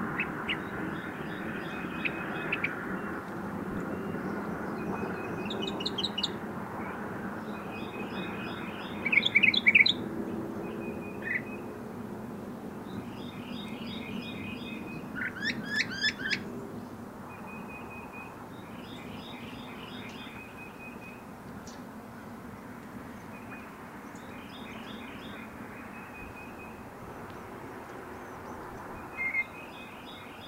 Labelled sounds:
Northern Mockingbird (Mimus polyglottos)
- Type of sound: song